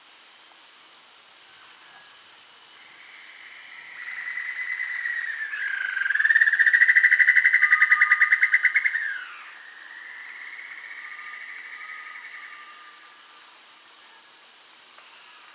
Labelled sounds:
Cinnamon-throated Woodcreeper (Dendrexetastes rufigula)
- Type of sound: song